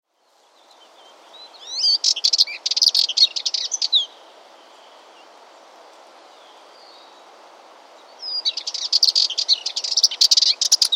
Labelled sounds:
Sardinian Warbler (Curruca melanocephala)
- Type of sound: song
- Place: Campos das Patiñas, San Miguel de Deiro, Vilanova, Pontevedra, Galicia, Spain
- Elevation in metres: 10
- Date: 2022-05-29 09:30